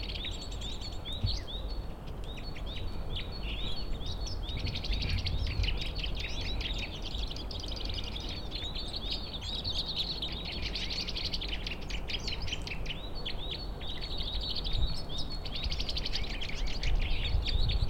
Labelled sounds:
Two-barred Crossbill (Loxia leucoptera)
- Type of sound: song